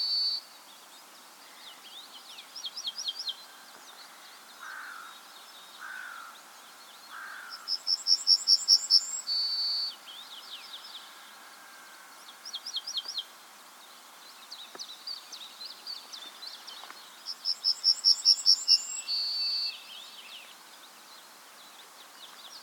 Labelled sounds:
Pine Bunting (Emberiza leucocephalos)